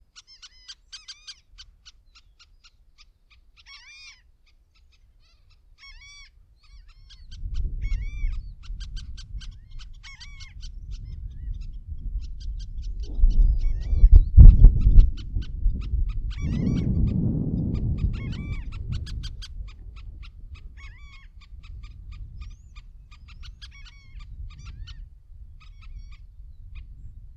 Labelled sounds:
Yellow-billed Tern (Sternula superciliaris)
- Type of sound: alarm call, flight call
- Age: adult
- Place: Bancos del caraballo, Argentina
- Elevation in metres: 0
- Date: 2020-12-27 07:00